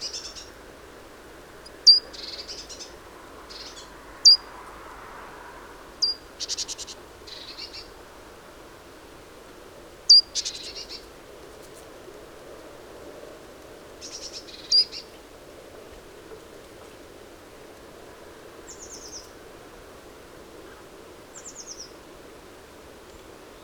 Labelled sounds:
Great Tit (Parus major)